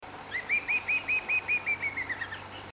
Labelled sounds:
Spot-breasted Antvireo (Dysithamnus stictothorax)
- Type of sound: song
- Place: Road SC 486, Brusque, Santa Catarina, Brazil
- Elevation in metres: 70
- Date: 2011-08-07 11:30